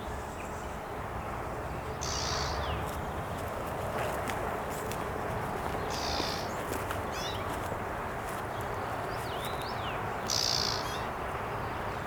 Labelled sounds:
Blyth's Reed Warbler (Acrocephalus dumetorum)
- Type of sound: alarm call